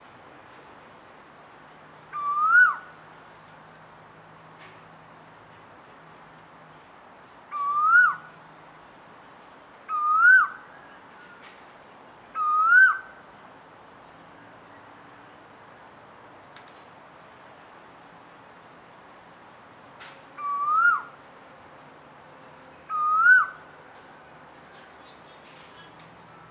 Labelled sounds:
Asian Koel (Eudynamys scolopaceus)
- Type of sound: song
- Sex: male
- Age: adult
- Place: Benchakiti Park in Bangkok, Thailand
- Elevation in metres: 0
- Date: 2023-02-03 11:16